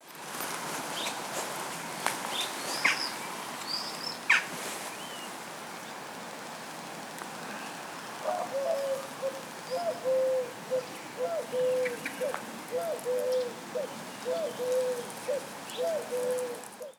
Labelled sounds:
Red-rumped Swallow (Cecropis daurica)
- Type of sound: flight call
- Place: Cordes-sur-Ciel, Tarn, Occitanie, France
- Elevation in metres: 280
- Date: 2021-04-25 19:30
- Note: High-pass filtered (500Hz, 6dB). d100 + stereo clippy em272